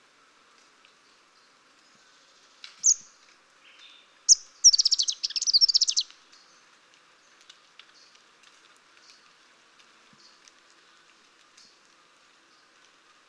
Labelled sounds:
Western Miombo Sunbird (Cinnyris gertrudis)